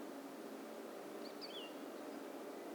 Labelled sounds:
Woodlark (Lullula arborea)
- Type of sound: flight call
- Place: Salamanca city, Spain
- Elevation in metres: 800
- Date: 2020-03-29 07:00